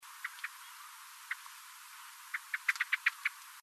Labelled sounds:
Common Blackbird (Turdus merula)
- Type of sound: alarm call
- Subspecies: merula
- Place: Cresswell Pond, Northumberland, United Kingdom
- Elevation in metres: 7
- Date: 2010-11-29 15:00